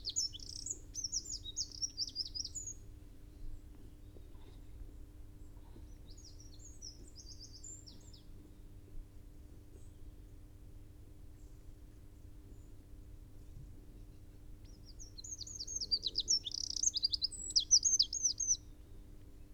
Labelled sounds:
Eurasian Wren (Troglodytes troglodytes)